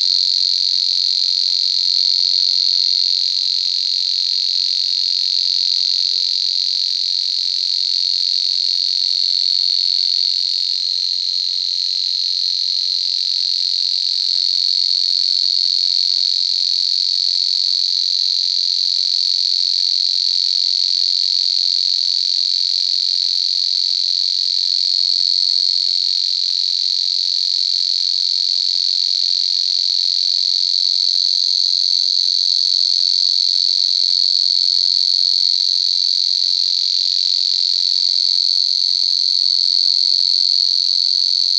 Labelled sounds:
Savi's Warbler (Locustella luscinioides)